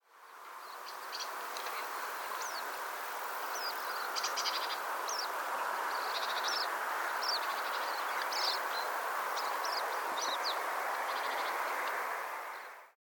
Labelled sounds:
Red-throated Pipit (Anthus cervinus)
- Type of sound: call, flight call
- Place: Angarnsjöängen, Vallentuna Municipality, Stockholms län, Sweden
- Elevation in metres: 10
- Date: 2021-09-05 09:30
- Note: Staging bird on passage